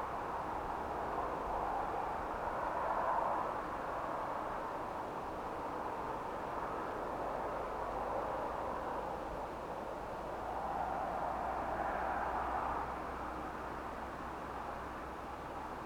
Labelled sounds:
Tawny Owl (Strix aluco)
- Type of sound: song